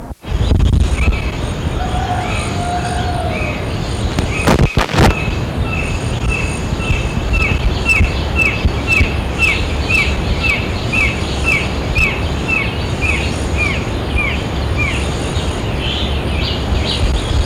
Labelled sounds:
Pohnpei Kingfisher (Todiramphus reichenbachii)
- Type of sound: call
- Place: The Village Eco-Lodge, Pohnpei, Federated States of Micronesia, Micronesia
- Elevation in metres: 30